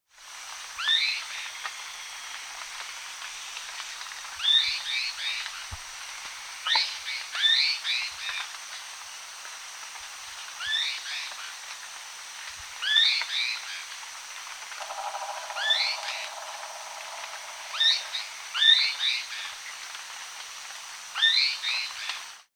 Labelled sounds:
Lesser Kiskadee (Philohydor lictor)
- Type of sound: call
- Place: R’o Yanayacu area near Muyuna lodge, Loreto, Peru
- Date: 2010-08-02 6:30